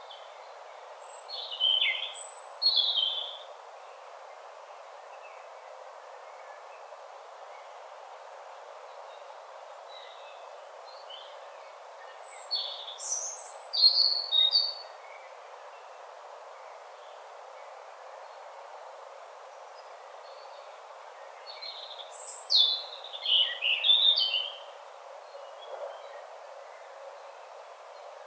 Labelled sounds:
European Robin (Erithacus rubecula)
- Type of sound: song